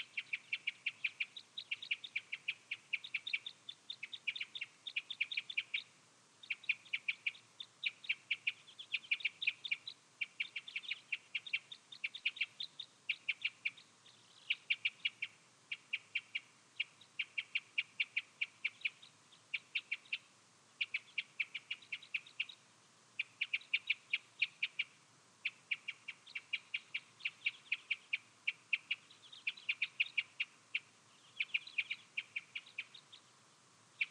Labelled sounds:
Parrot Crossbill (Loxia pytyopsittacus)